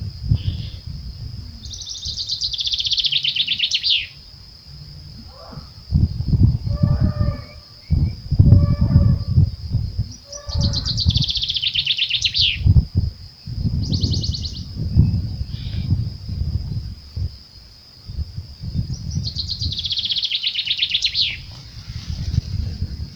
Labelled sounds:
Common Chaffinch (Fringilla coelebs)
- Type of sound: song